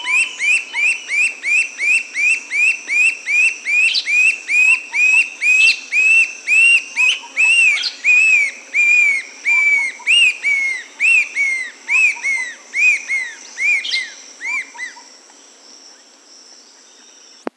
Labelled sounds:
Black-breasted Puffbird (Notharchus pectoralis)
- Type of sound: song
- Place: Humedal de Yalare, south of San Lorenzo, Esmeraldas, Ecuador
- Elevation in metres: 30
- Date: 2001-04-07 00:00